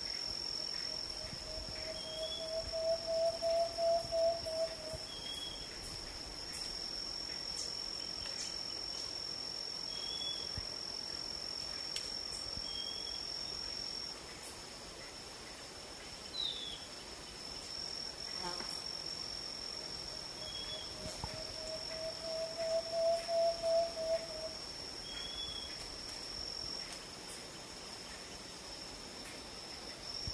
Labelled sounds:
Plain-backed Antpitta (Grallaria haplonota)
- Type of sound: song